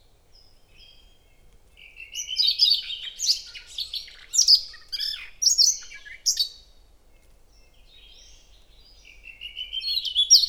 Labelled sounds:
Siberian Rubythroat (Calliope calliope)
- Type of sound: song
- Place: Mirnoye, Turukhansky District, Krasnoyarsk Krai, Russian Federation
- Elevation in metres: 20
- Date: 2017-06-02 01:00